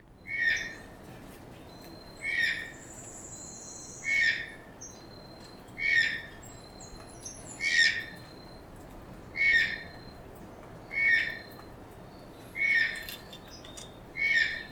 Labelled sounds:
Channel-billed Toucan (Ramphastos vitellinus)
- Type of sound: song
- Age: adult
- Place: São Sebastião, Praia da Juréia São Paulo-SP Brasil, Brazil
- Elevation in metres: 10
- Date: 2022-09-29 7:59
- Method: in the hand